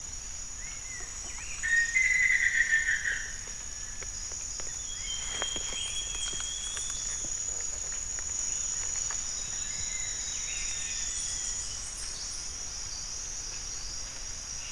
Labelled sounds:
Black-faced Antthrush (Formicarius analis)
- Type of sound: song
- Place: Carajás, Salobo area, Pará, Brazil
- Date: 2005-01-19 09:00
- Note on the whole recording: ID certainty 100%. (Archiv. tape 356 side A track 1 seq. A)